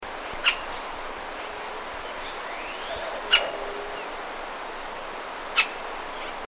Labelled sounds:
Velasquez's Woodpecker (Melanerpes santacruzi)
- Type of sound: call
- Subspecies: polygrammus
- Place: near La Concordia, Chiapas, Mexico
- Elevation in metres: 700
- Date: 2015-03-12 15:49